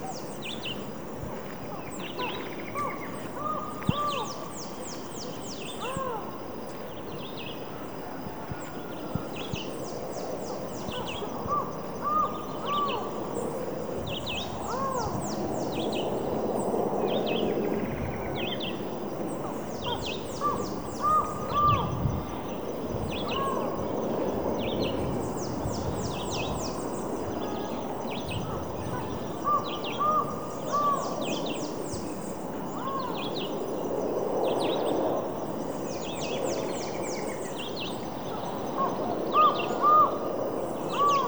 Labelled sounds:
Collared Forest Falcon (Micrastur semitorquatus)
- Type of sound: song